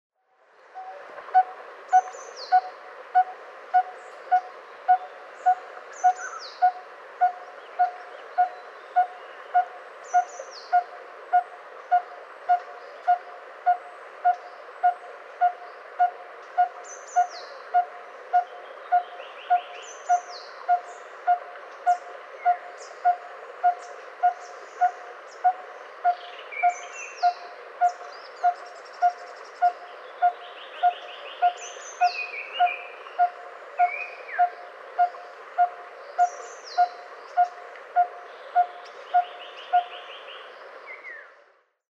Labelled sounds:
Coppersmith Barbet (Psilopogon haemacephalus)
- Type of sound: song
- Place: Chinnar Wildlife Sanctuary--Chinnar, Tiruppur County, Tamil Nadu, India
- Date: 2017-04-16 9:30